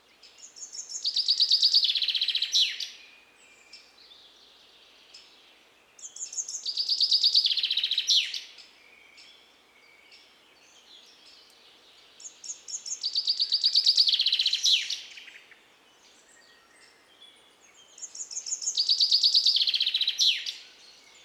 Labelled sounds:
Common Chaffinch (Fringilla coelebs)
- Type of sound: song